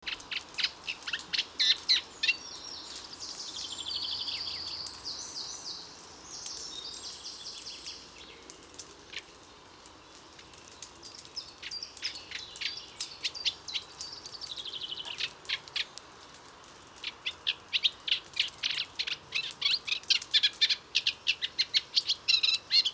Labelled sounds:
Eurasian Reed Warbler (Acrocephalus scirpaceus)
- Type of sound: song
- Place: Saint-Laurent-du-Pont, Isère, Auvergne Rhône-Alpes, France
- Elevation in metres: 400
- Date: 2016-05-15 11:00